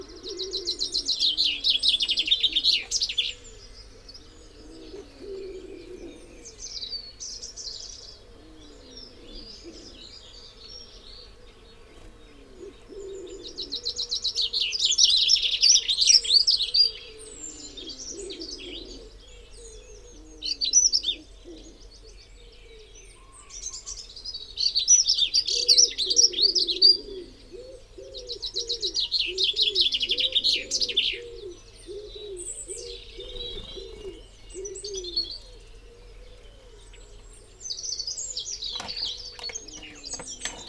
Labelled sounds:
Common Chaffinch (Fringilla coelebs)
- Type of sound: song
- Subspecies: coelebs
- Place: Ryedale District (near Helperthorpe), North Yorkshire, England, United Kingdom
- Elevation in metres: 80
- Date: 2024-03-31 06:40